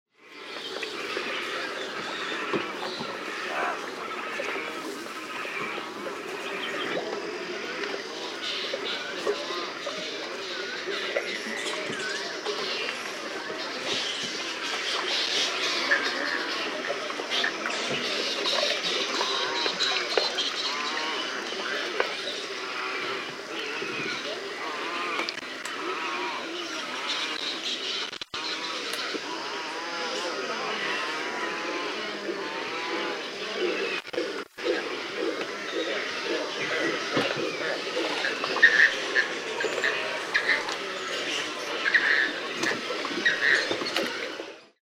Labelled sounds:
Spot-billed Pelican (Pelecanus philippensis)
- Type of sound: call
- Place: Ranganathittu Bird Sanctuary, Mysore, Mandya County, Karnataka, India
- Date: 2017-04-19 16:45
- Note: Calls in a breeding colony. Not clear whether the low-pitched mooing is of juveniles or of adults which made vibratig movements with their bill sack